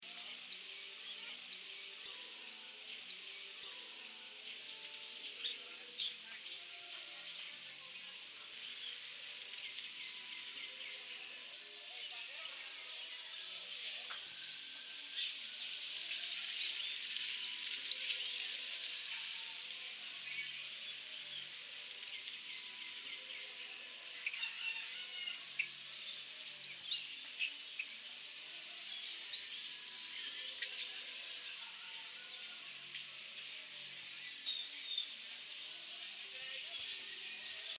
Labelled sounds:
Bee Hummingbird (Mellisuga helenae)
- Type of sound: call, song, display call
- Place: Palpite, Matanzas, Cuba
- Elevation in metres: 10
- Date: 2015-04-13